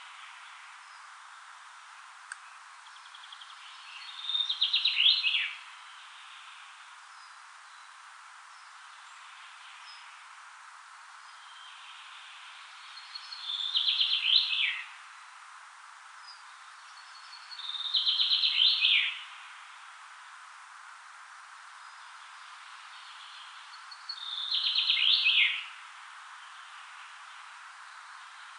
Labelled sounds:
Common Chaffinch (Fringilla coelebs)
- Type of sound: song